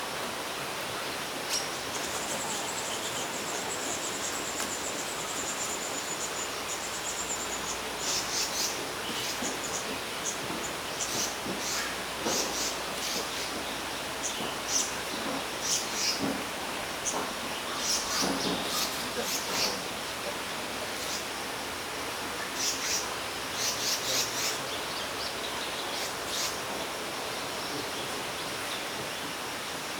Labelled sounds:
Black-naped Monarch (Hypothymis azurea)
- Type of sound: begging call, call, hatchling or nestling
- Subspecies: oberholseri
- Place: Taiwan, Nantou County, Taiwan Province
- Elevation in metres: 260
- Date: 2021-04-22 08:35